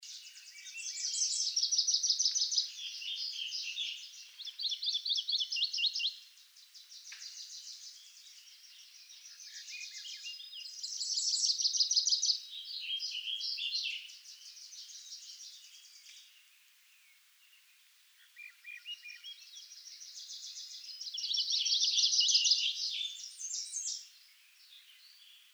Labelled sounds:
Wilson's Warbler (Cardellina pusilla)
- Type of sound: song
- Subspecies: pileolata
- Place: Morfee Mountain, near Mackenzie, British Columbia, Canada
- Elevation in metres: 1000
- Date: 2014-06-21 12:17
- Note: Individual No 4